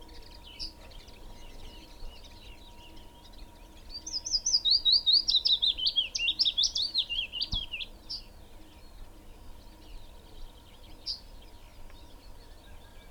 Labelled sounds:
Willow Warbler (Phylloscopus trochilus)
- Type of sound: song